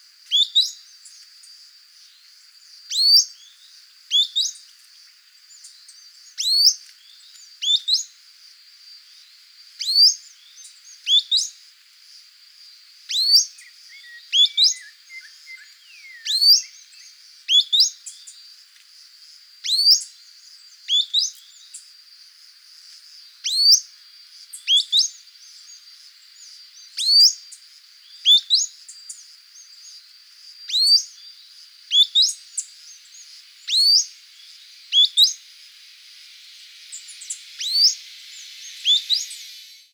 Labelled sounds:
Ochre-cheeked Spinetail (Synallaxis scutata)
- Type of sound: song